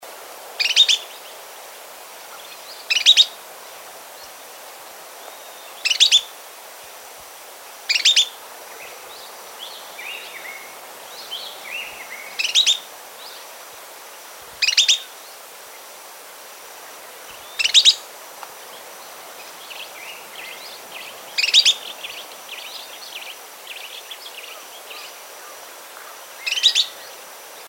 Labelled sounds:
Tawny-crowned Pygmy Tyrant (Euscarthmus meloryphus)
- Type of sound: song
- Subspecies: fulviceps
- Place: Parque Nacional Machalilla, Manabí, Ecuador
- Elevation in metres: 5
- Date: 2001-07-29 06:45